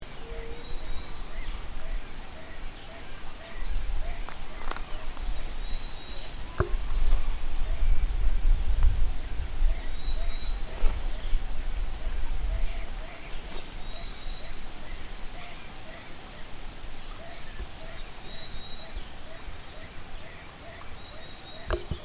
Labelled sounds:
Trinidad Euphonia (Euphonia trinitatis)
- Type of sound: song
- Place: Riohacha, La Guajira, Colombia
- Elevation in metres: 240
- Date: 2016-06-30 07:30
- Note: Individual heard calling from forest edge in a small patch of dry forest. Recording distance was almost 15 meters. Id corr